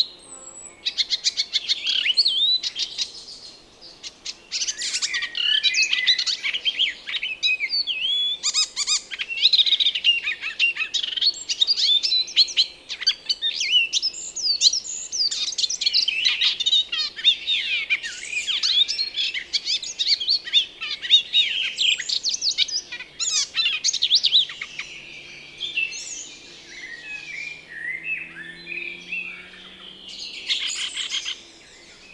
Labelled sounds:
Icterine Warbler (Hippolais icterina)